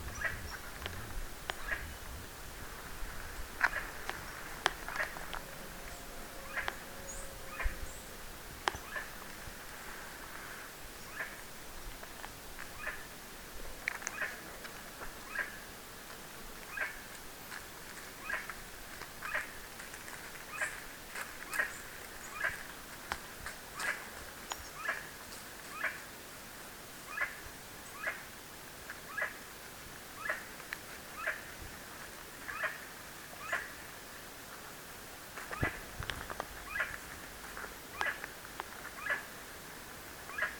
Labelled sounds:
Colombian Chachalaca (Ortalis columbiana)
- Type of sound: call